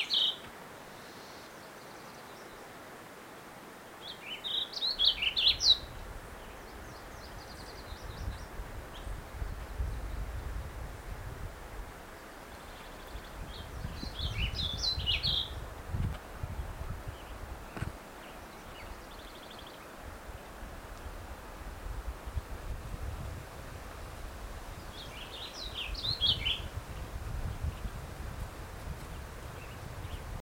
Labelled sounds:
Warbling Vireo (Vireo gilvus)
- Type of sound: song